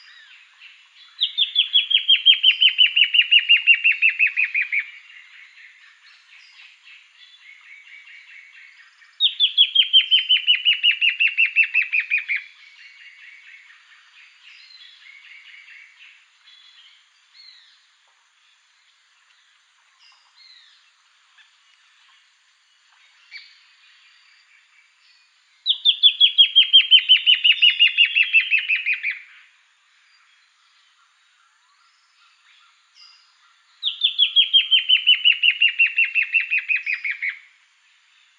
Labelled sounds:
Ash-breasted Antbird (Myrmoborus lugubris)
- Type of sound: song
- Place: R’o Yanayacu area near Muyuna lodge, Loreto, Peru
- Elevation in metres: 90
- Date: 2015-05-27 09:30